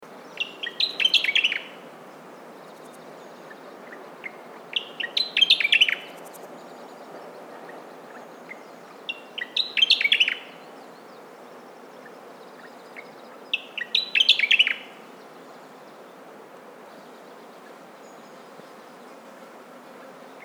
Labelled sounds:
Gray's Grasshopper Warbler (Helopsaltes fasciolatus)
- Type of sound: song
- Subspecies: fasciolata
- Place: Bishui National Nature Reserve area (1), Heilongjiang, China
- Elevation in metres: 300
- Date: 2012-07-06 05:10
- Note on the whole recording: Singing from a small dense tree at the edge of mature riverine woodland